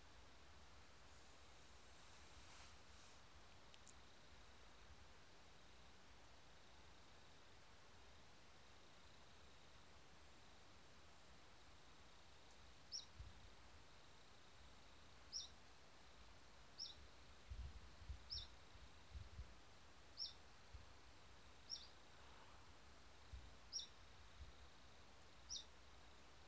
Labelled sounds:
Common Chiffchaff (Phylloscopus collybita)
- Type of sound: call